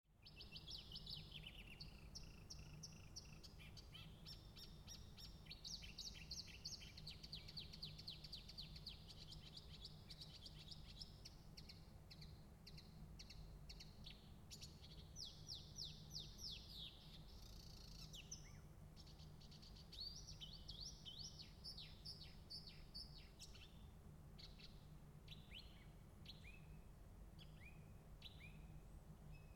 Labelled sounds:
Marsh Warbler (Acrocephalus palustris)
- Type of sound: song
- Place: Gothenburg, Göteborg, Västra Götalands län, Sweden
- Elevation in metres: 0
- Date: 2015-06-12 01:30